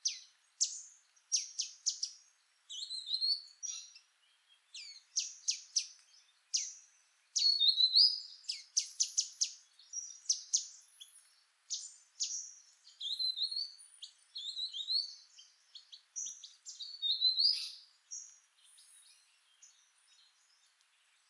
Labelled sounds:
Grey-headed Canary-flycatcher (Culicicapa ceylonensis)